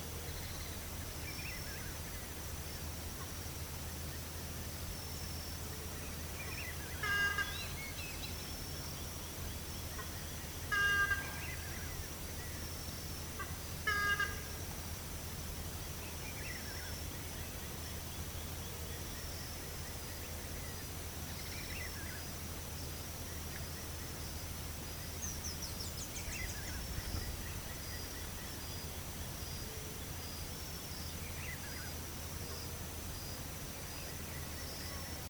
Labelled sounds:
Sharp-tailed Ibis (Cercibis oxycerca)
- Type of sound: Call?